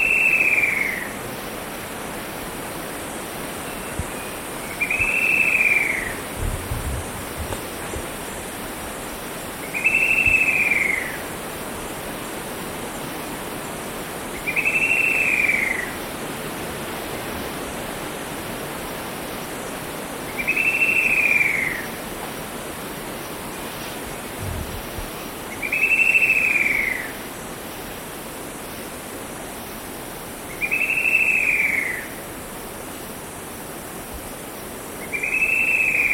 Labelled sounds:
Yellow-billed Kingfisher (Syma torotoro)
- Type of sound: song